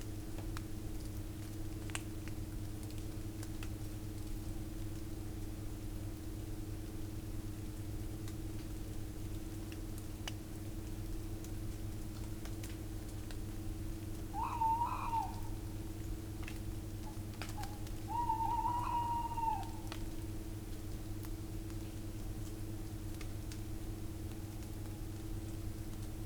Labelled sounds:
Tawny Owl (Strix aluco)
- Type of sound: call